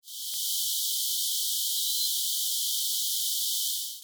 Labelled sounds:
Killdeer (Charadrius vociferus)
- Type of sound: call, flight call, nocturnal flight call
- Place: Riverside South, Ottawa Division, Ontario, Canada
- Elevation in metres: 90
- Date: 2021-03-21 2:26
- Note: Remotely recorded. Neewer NW-800 > Steinberg UR12 > Raven Lite > amplification and high-pass filter. -2 °C, clear